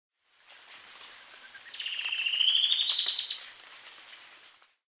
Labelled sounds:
Striped Woodcreeper (Xiphorhynchus obsoletus)
- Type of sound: song
- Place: Sabanitas, Inirida, Guainia, Colombia
- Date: 2021-11-23 11:00